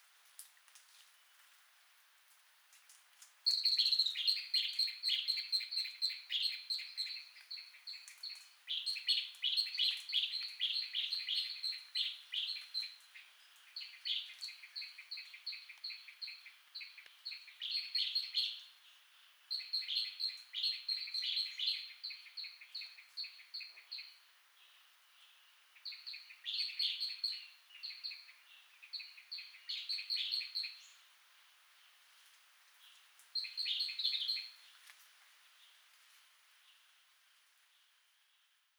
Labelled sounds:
Grey Apalis (Apalis cinerea)
- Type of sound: song